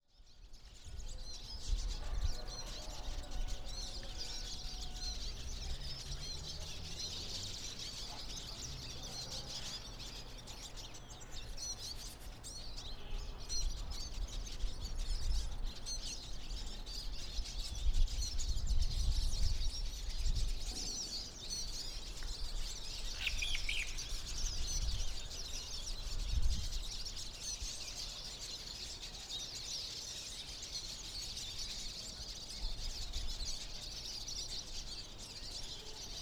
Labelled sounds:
Hooded Siskin (Spinus magellanicus)
- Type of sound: call, song
- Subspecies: paulus
- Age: adult
- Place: Hoya de Loja - Área Urbana (San Francisco), Ecuador
- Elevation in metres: 2100
- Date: 2021-04-15 17:30
- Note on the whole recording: At least 40 individuals of this species, singing at the top of an avocado tree in the city centre